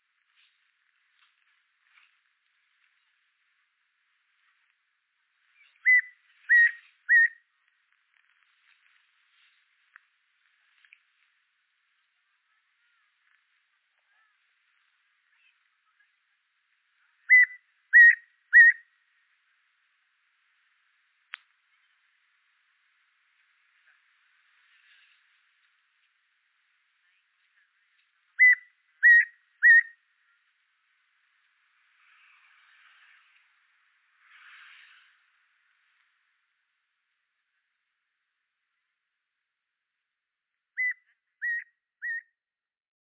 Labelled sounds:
Tawny Antpitta (Grallaria quitensis)